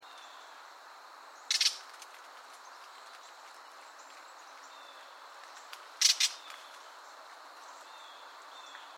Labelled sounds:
Grey Catbird (Dumetella carolinensis)
- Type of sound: ratchet call
- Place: Huntingdon Valley, PA, United States
- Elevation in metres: 50
- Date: 2010-09-18